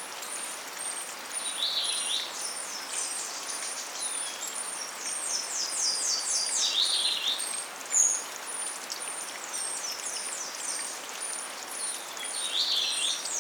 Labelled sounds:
Olive-striped Flycatcher (Mionectes olivaceus)
- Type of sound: song